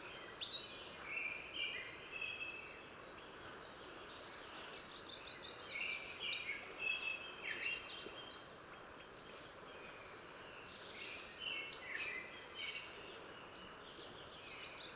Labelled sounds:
Pacific-slope Flycatcher (Empidonax difficilis)
- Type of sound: song
- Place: John Prince Research Forest, Canada
- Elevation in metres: 750
- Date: 2022-05-31 06:30